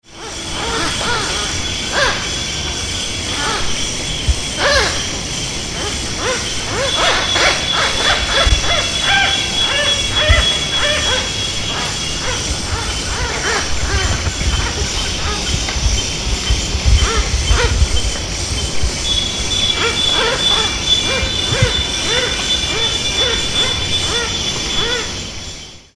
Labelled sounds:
Guianan Cock-of-the-rock (Rupicola rupicola)
- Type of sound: call
- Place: Presidente Figueiredo, 110 km north of Manaus, Amazonas State, Brazil
- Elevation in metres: 110
- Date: 2007-08-08 09:00
- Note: call notes of 4 males near a lek arena